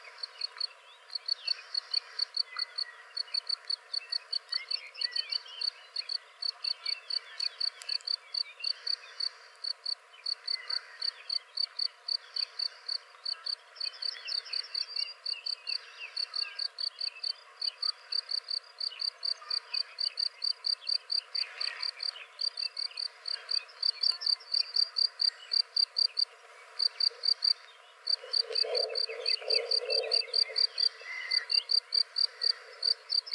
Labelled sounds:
Field Cricket (Gryllus campestris)
- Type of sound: song
- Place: Bobingen / Schwettinger -in Bayern, Germany
- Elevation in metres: 516
- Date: 2020-05-21 11:00